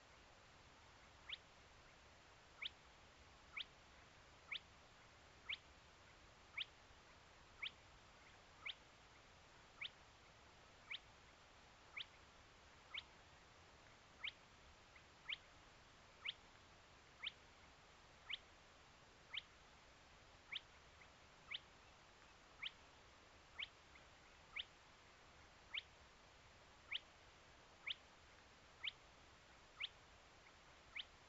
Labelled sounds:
Spotted Crake (Porzana porzana)
- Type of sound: song